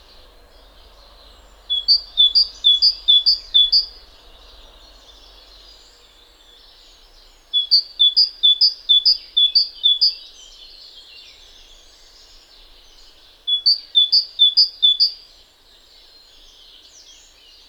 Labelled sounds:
Great Tit (Parus major)
- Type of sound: song
- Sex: male
- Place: Saint-Bauzille-de-Putois, Hérault, Occitanie, France
- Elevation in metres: 140
- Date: 2017-05-17 05:46